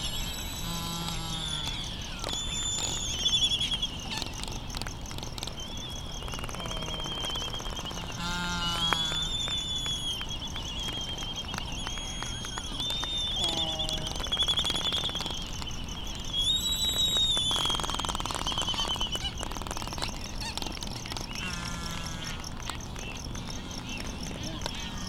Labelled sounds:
Laysan Albatross (Phoebastria immutabilis)